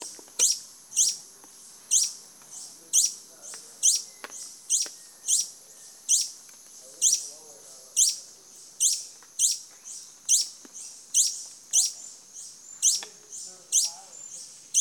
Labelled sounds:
Long-billed Hermit (Phaethornis longirostris)
- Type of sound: call
- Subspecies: cephalus
- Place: Panama Rainforest Discovery Centre, Panama
- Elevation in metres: 70
- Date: 2019-07-04 09:00
- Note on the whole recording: Lek with up to three different individuals. Focal bird was perched 1.5 m above ground on a 45-degree angle twig